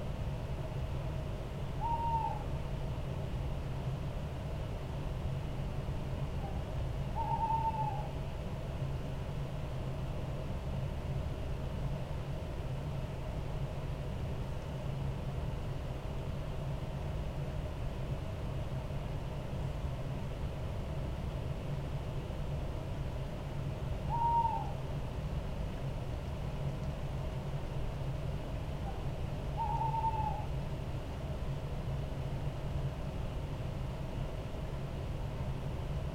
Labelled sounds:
Tawny Owl (Strix aluco)
- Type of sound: call